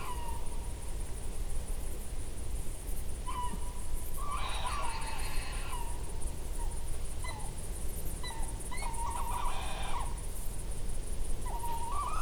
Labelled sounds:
Tawny Owl (Strix aluco)